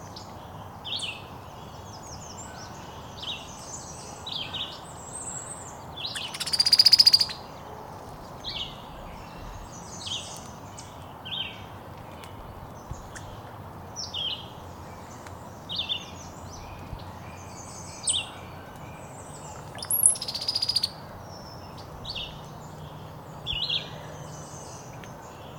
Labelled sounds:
Brown-headed Cowbird (Molothrus ater)